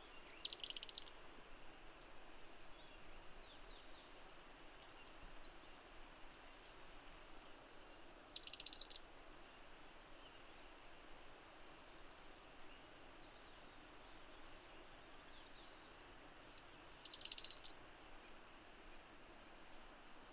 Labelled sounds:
Marcapata Spinetail (Cranioleuca marcapatae)
- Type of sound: song